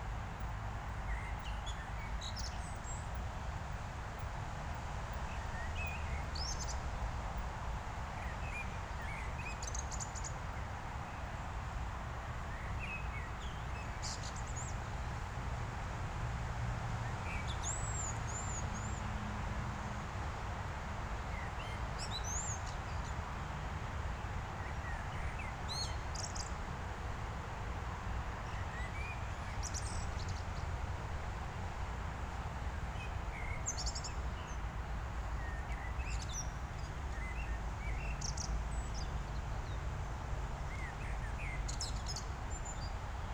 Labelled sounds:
Common Blackbird (Turdus merula)
- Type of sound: song